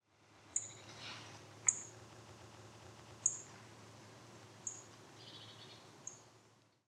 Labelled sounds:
Rustic Bunting (Emberiza rustica)
- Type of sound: call
- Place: Stor-Bränntjärnmyran, Vindeln Municipality, Västerbottens län, Sweden
- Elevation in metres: 220
- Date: 2023-09-07 07:00
- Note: SNR 38dB (ISO/ITU)